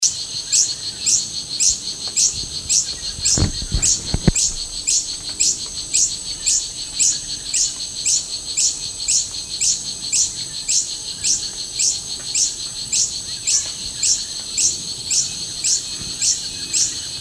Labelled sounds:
Long-billed Hermit (Phaethornis longirostris)
- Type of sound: song
- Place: La Selva Biological Station, Sarapiqui, Heredia, Costa Rica
- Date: 2010-05-21 7:21